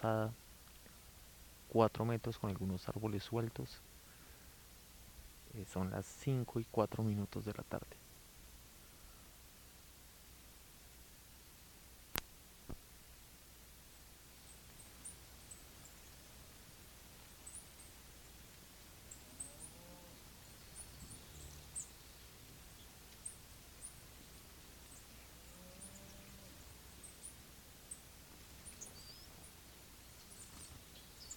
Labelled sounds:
Masked Flowerpiercer (Diglossa cyanea)